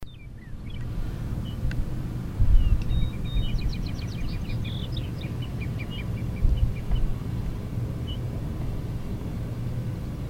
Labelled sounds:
Western Meadowlark (Sturnella neglecta)
- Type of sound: flight call, song
- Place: Kevin Rim, Toole County, Montana, United States
- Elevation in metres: 1200
- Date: 2015-07-11 05:53